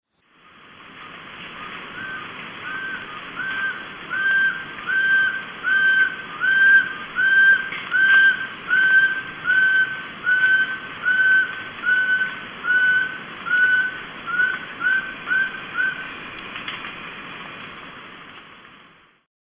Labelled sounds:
Cloud-forest Pygmy Owl (Glaucidium nubicola)
- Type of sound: song, agitated song
- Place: Esmeraldas: San Vicente Alto, Cordillera de Lachas, Cotacachi-Cayapas Ecological Reserve, Ecuador
- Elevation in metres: 1700